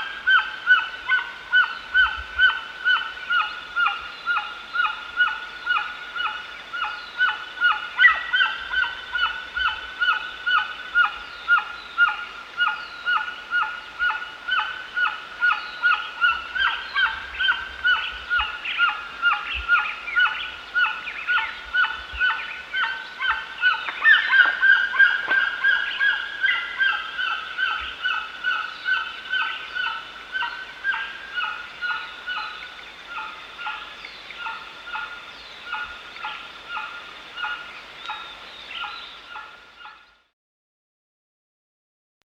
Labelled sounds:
White-winged Guan (Penelope albipennis)
- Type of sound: call